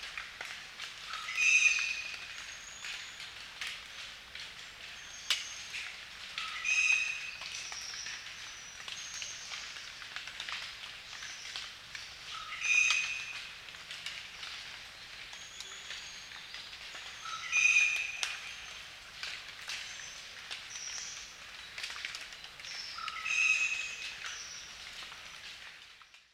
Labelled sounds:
Rufous Treepie (Dendrocitta vagabunda)
- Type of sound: call